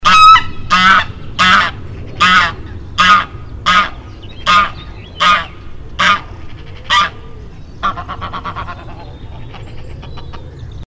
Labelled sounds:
Greylag Goose (Anser anser)
- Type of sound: call
- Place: Fishers Green, Lea Valley Park, United Kingdom
- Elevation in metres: 20
- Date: 2016-05-08 08:00